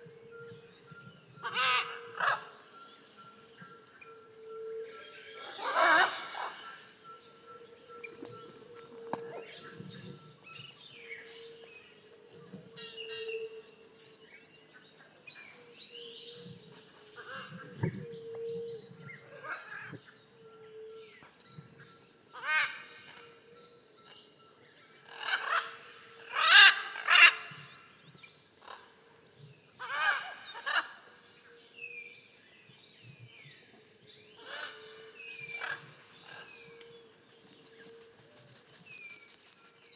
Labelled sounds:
Military Macaw (Ara militaris)
- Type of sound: call